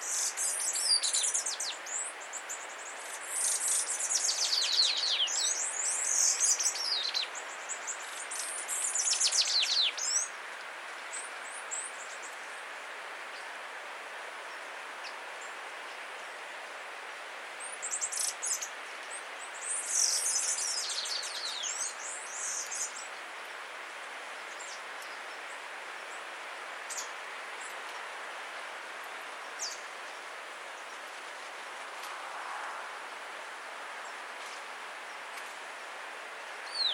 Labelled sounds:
Cuzco Brushfinch (Atlapetes canigenis)